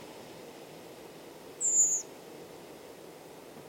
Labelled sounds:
Redwing (Turdus iliacus)
- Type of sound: call, flight call, nocturnal flight call
- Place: Great Britain (near Meppershall), Central Bedfordshire, England, United Kingdom
- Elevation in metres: 70
- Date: 2021-03-14 01:46
- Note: Recorder runs all night in garden - no modification to recording